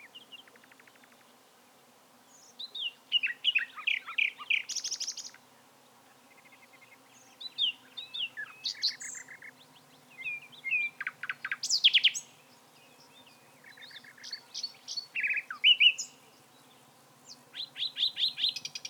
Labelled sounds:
Common Nightingale (Luscinia megarhynchos)
- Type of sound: song